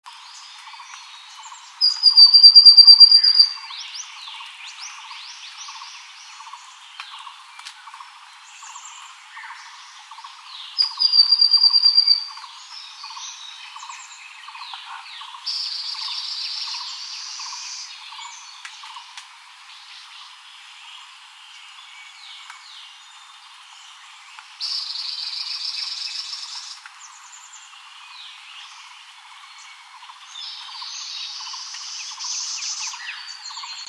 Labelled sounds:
Grey-throated Babbler (Stachyris nigriceps)
- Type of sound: call, song
- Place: Bird Trail, Phu Suan Sai National Park, Thailand
- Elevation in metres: 1000
- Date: 2018-02-14 09:00